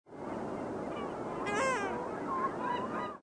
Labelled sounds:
Yellow-legged Gull (Larus michahellis)
- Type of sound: call
- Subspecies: atlantis
- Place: Montaña Clara, Lanzarote, Las Palmas, Canary Islands, Spain
- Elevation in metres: 200
- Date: 2020-01-30 07:00